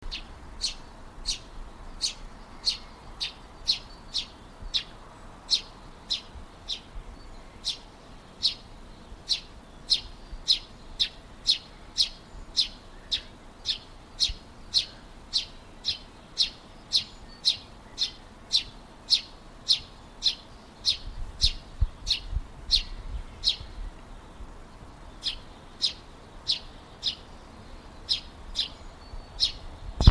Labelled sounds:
Eurasian Tree Sparrow (Passer montanus)
- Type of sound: call
- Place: Laajakallio, Kirkkonummi, Uusimaa, Finland
- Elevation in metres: 30
- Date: 2015-05-16 05:13